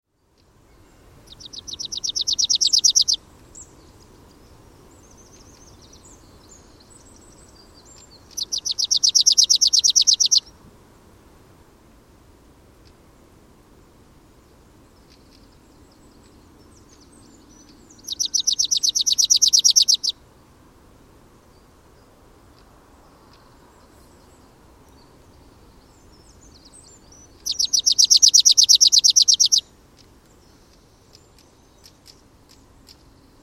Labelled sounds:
Cirl Bunting (Emberiza cirlus)
- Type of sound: song
- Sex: male
- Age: adult
- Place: Dunas de Basoñas, Porto do Son, Galicia, Spain
- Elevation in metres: 10
- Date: 2023-04-09 14:00